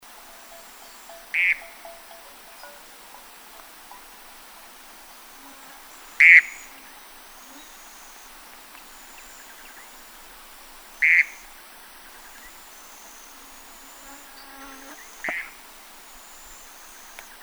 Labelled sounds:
Least Nighthawk (Chordeiles pusillus)
- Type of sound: canto de voo
- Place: Área 6 - Consultoria Terracal, Guadalupe-PI, Piauí, Brazil
- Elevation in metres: 155
- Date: 2015-03-17 18:10